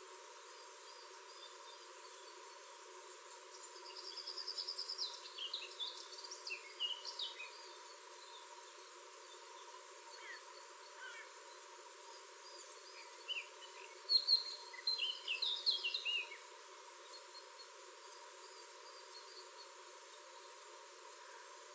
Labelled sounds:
Eurasian Blackcap (Sylvia atricapilla)
- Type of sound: song